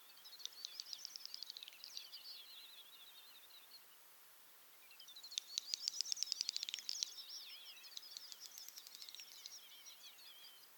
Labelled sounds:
Great Snipe (Gallinago media)
- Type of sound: song